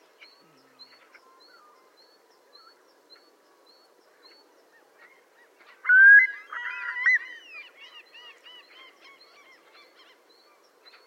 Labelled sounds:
Eurasian Curlew (Numenius arquata)
- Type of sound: call